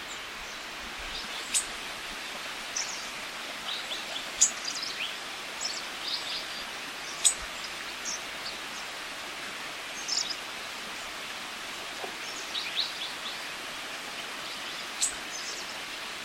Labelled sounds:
Sri Lanka Bush Warbler (Elaphrornis palliseri)
- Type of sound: call